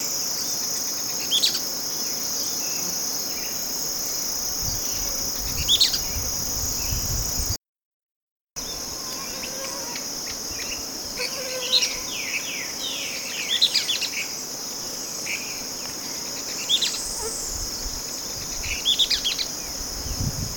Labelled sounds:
Mouse-colored Tyrannulet (Phaeomyias murina)
- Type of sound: song
- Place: General Obligado, Santa Fe, Argentina
- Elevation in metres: 60
- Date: 2018-11-22 08:20
- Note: Recorded in an Austro-Brazilian Transicional Forest (Humid Chaco Ecorregion). Two recordings separated by a lapse of 1s since 0:07s